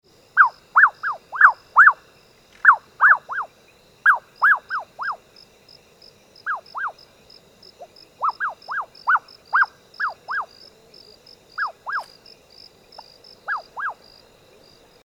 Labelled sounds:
Freckled Nightjar (Caprimulgus tristigma)
- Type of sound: song
- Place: Mutinondo Wilderness area, Northern Province, Zambia
- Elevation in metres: 1500
- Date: 2023-02-05